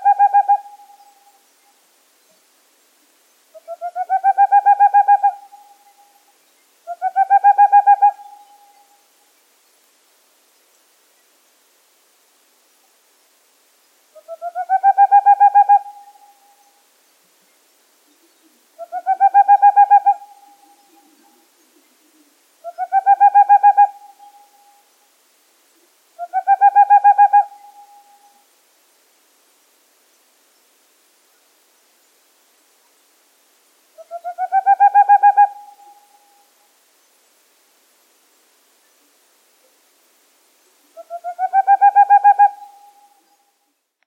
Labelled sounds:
Boreal Owl (Aegolius funereus)
- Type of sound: song